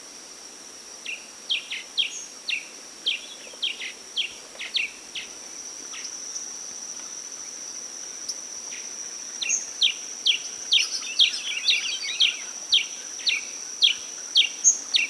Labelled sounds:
White-lined Tanager (Tachyphonus rufus)
- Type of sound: song